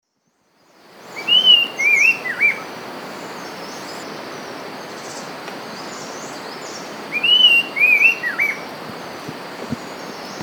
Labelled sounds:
Sikkim Wedge-billed Babbler (Stachyris humei)
- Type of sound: song
- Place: Nyingchi, Tibet, China
- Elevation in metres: 1100
- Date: 2021-09-24 11:30